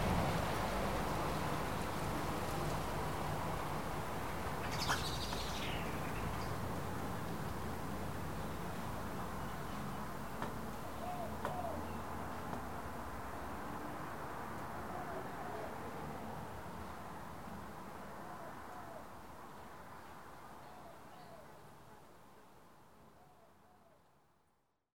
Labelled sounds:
Common Blackbird (Turdus merula)
- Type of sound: song